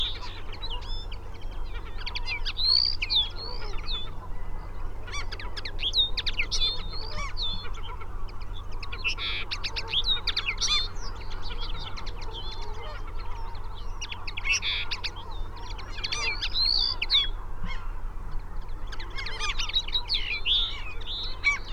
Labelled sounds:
Common Linnet (Linaria cannabina)
- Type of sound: song
- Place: Suffolk Coastal District, Suffolk, England, United Kingdom
- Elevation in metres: 0
- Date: 2010-05-05 05:02